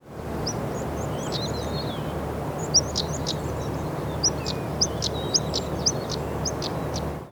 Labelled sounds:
European Stonechat (Saxicola rubicola)
- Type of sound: call
- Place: Salinas da Ribeira do Almargem, Tavira, Faro, Portugal
- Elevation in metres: 0
- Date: 2021-10-28 08:50